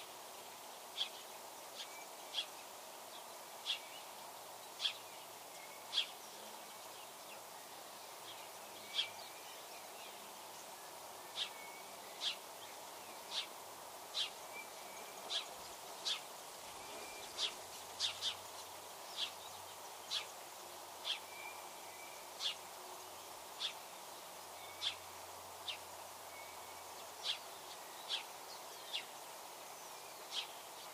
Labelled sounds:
House Sparrow (Passer domesticus)
- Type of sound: alarm call